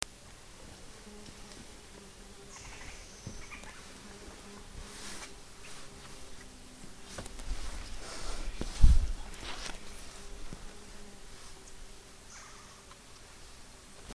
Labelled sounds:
Northern Mountain Cacique (Cacicus leucoramphus)
- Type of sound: call
- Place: Alto Cantagallos, San Vicente, Yariguies, Santander, 06°49’N, 73°22’W, Colombia
- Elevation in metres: 2400